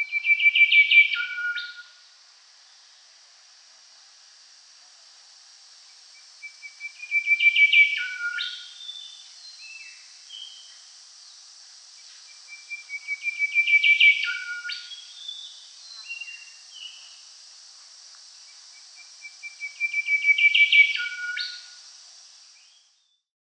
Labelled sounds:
Mangrove Whistler (Pachycephala cinerea)
- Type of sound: song